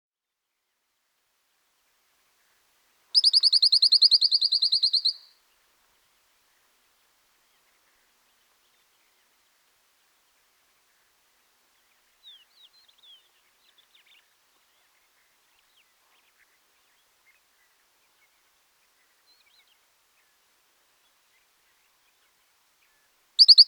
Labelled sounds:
Pleske's Ground Jay (Podoces pleskei)
- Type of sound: song
- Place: Khar Turan National Park (near Biyārjomand), Shahrud, Semnan, Iran
- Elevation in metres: 1100
- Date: 2017-04-19 07:05